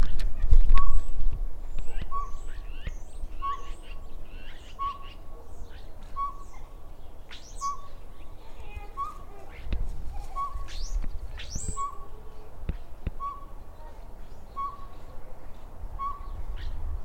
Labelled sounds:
Northern Pygmy Owl (Glaucidium californicum)
- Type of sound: song
- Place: Paonia, Delta Co., Colorado, United States
- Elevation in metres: 1738
- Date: 2008-04-04 17:50